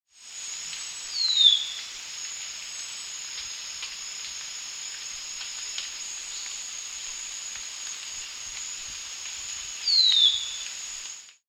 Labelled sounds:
Wire-tailed Manakin (Pipra filicauda)
- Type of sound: song
- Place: Explornapo, Loreto, Peru
- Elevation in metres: 120
- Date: 2010-07-26 10:00